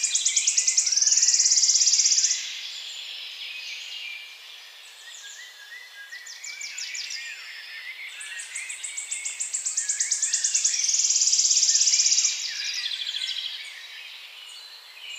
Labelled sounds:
Wood Warbler (Phylloscopus sibilatrix)
- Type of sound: song